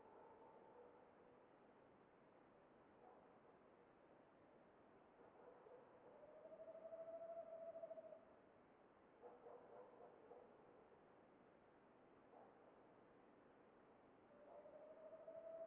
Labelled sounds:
Tawny Owl (Strix aluco)